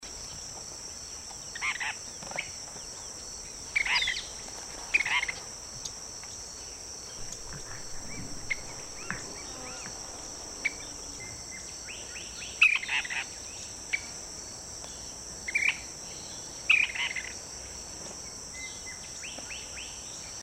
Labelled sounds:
Ash-throated Flycatcher (Myiarchus cinerascens)
- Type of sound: call, song
- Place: Ursulo Galvan, Nayarit, Mexico
- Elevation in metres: 20
- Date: 2013-12-18 09:09
- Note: Same bird as XC170239. River wash about 6 kilometers from coast. Transect #2. Marantz PMD661 Sennheizer unidrectional microphone